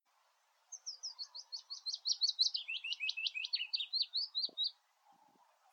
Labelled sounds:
Willow Warbler (Phylloscopus trochilus)
- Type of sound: song
- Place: Đakovo, Općina Đakovo, Osječko-baranjska županija, Croatia
- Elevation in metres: 90
- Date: 2021-04-09 13:30